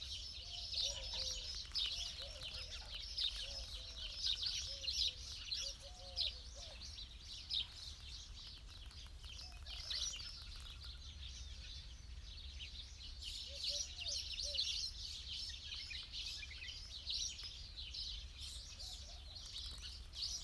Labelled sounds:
Spanish Sparrow (Passer hispaniolensis)
- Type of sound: call
- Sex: male
- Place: Al Sikak, Al Udayd, Eastern Province, Saudi Arabia
- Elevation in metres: 10
- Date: 2021-04-09 07:30
- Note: Calling from the tops of the tree line. Higher pitched and "plink"ier than House Sparrow